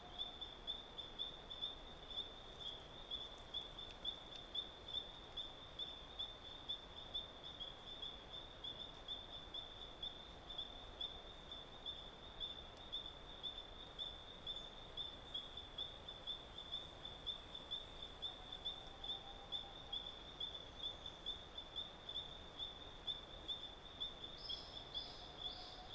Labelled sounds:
Moustached Antpitta (Grallaria alleni)
- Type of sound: song